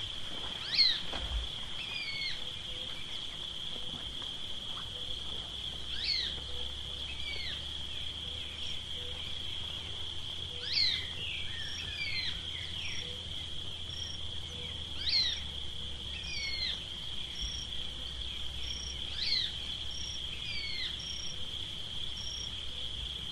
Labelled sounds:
Maranon Spinetail (Synallaxis maranonica)
- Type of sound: song